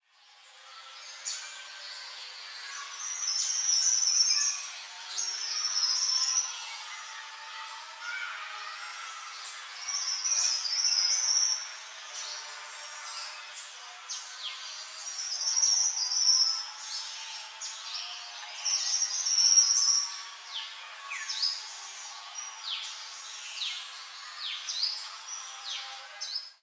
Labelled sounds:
Pale-legged Leaf Warbler (Phylloscopus tenellipes)
- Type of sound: song, subsong
- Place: Phnom Penh, Lvea Em, Kandal Province, Cambodia
- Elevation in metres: 10
- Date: 2024-03-30 08:30